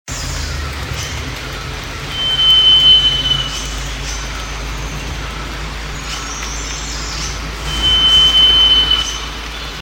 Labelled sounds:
Green Cochoa (Cochoa viridis)
- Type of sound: call, song
- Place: Panbang, Samdrup Jongkhar, Bhutan
- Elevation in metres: 300
- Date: 2019-03-01 07:00
- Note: Failed to see the bird despite endless effort!